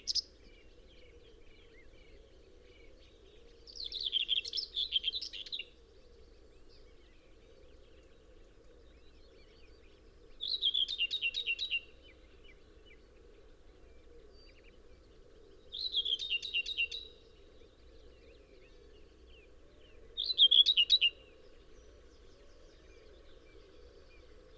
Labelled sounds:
Common Whitethroat (Curruca communis)